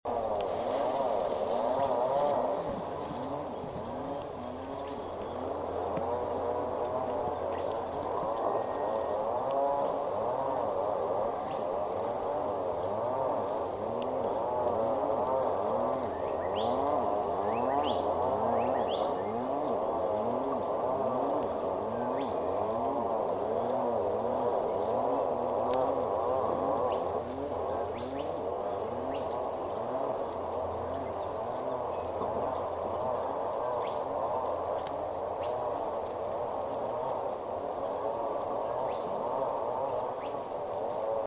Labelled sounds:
Baliem Whistler (Pachycephala balim)
- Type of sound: call
- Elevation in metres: 2100
- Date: 2015-06-16 07:30
- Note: Several Baliem Whistlers were interacting here, being very vocal, but the Indonesian National Anthem, the chainsaw, started up just as I was recording them